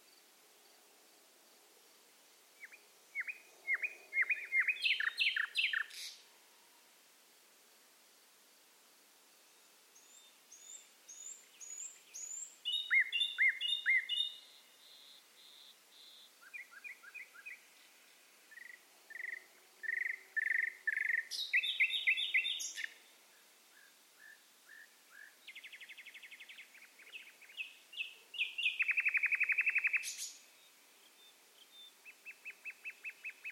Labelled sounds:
Common Nightingale (Luscinia megarhynchos)
- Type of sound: song